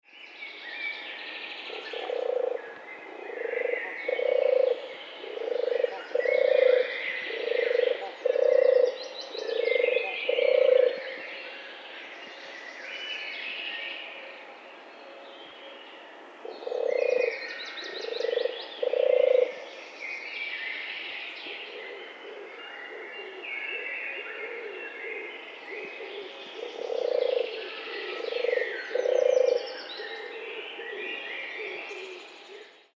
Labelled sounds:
European Turtle Dove (Streptopelia turtur)
- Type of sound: song
- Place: Zales'ye, Pruzhany District, Brest Region, Belarus
- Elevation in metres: 160
- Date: 2019-05-24